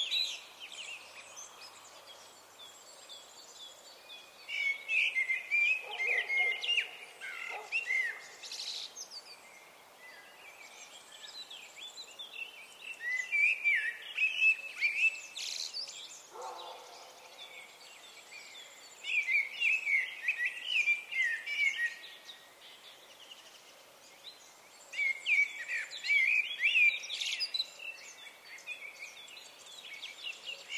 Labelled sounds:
Common Blackbird (Turdus merula)
- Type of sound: song